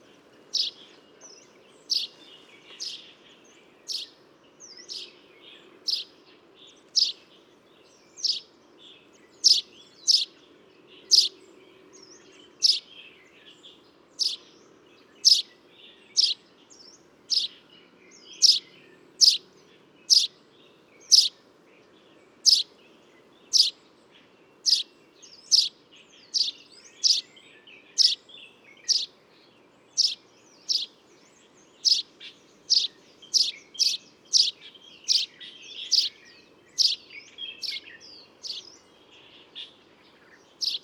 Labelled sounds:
Eurasian Tree Sparrow (Passer montanus)
- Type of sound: call
- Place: Dongyin Nursery, Taiwan
- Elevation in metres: 20
- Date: 2021-04-14 09:00
- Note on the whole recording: A bird calling in the nest on the wall